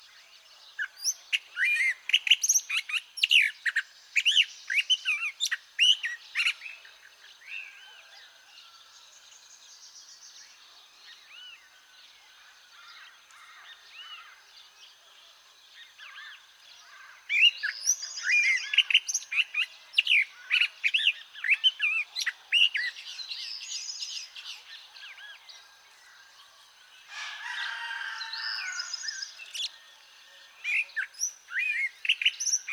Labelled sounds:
Curve-billed Thrasher (Toxostoma curvirostre)
- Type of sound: song
- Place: San Agustín Etla, San Agustín Etla, Oaxaca, Mexico
- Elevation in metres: 1800
- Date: 2022-05-20 08:23